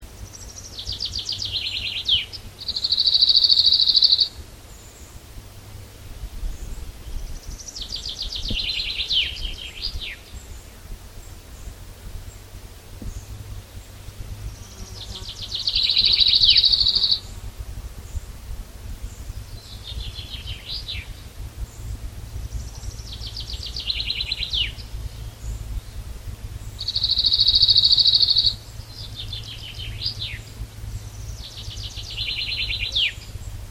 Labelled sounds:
Cirl Bunting (Emberiza cirlus)
- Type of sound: song
- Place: Kozi moghili, Strelcha, Pazardzhik Province, Bulgaria
- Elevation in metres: 650
- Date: 2015-05-23 13:01